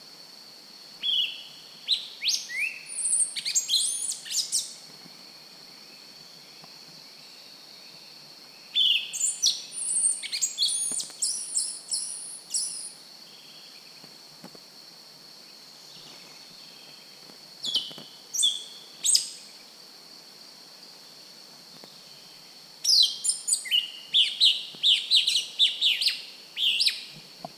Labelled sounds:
Yellow-legged Thrush (Turdus flavipes)
- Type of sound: song